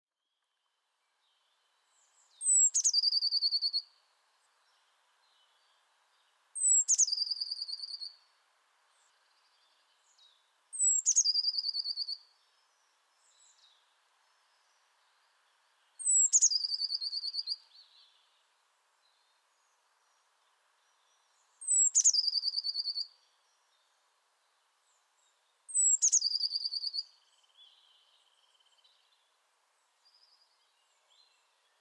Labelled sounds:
Eurasian Blue Tit (Cyanistes caeruleus)
- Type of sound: song
- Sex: male
- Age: adult
- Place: Arrondissement d'Argelès-Gazost (near Lourdes), Hautes-Pyrénées, Occitanie, Cité Saint-Pierre, lake N, France
- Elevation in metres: 440
- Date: 2024-02-21 10:44